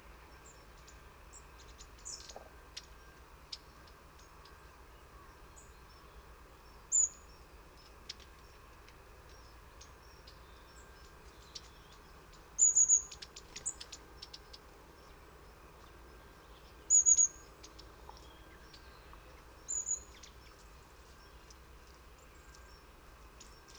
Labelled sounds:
Long-tailed Tit (Aegithalos caudatus)
- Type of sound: call
- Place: Coddstown, Wexford, County Wexford, Ireland
- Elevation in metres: 0
- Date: 2024-01-14 16:00